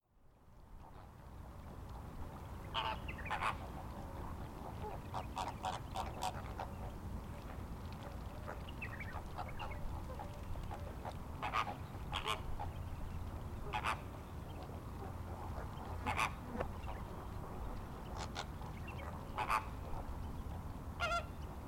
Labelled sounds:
Greater Flamingo (Phoenicopterus roseus)
- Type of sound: call
- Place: Al Wathba Wetland Reserve, United Arab Emirates
- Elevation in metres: 20
- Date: 2019-04-27 09:00
- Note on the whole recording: c100 birds feeding close to hide, individual in flock calling erratically